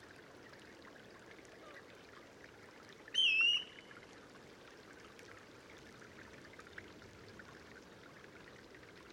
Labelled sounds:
Grey Plover (Pluvialis squatarola)
- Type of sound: nocturnal flight call
- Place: Rossleague, Cork, County Cork, Ireland
- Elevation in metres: 10
- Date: 2022-12-26 23:30